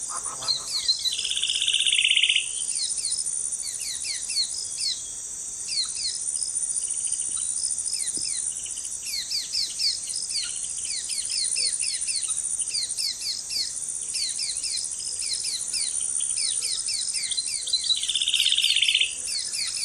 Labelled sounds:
Dja River Scrub Warbler (Bradypterus grandis)
- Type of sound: song
- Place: Bakoumba, Lekoko, Haut-Ogooue, Gabon
- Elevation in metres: 600
- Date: 2021-09-14 08:08